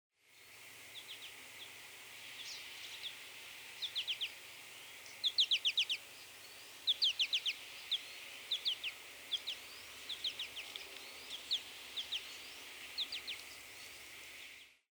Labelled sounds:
American Goldfinch (Spinus tristis)
- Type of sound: flight call
- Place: Park Point area, Duluth, Minnesota, United States
- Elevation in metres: 190
- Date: 2014-10-22 09:02